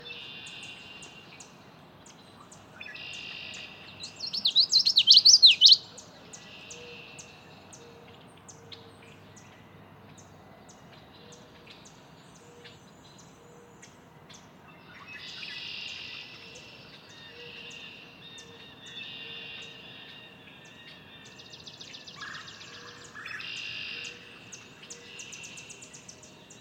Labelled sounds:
Common Yellowthroat (Geothlypis trichas)
- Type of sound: song
- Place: Cow Path Lane, Hollis, Hillsborough County, New Hampshire, United States
- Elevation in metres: 90
- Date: 2021-05-03 05:30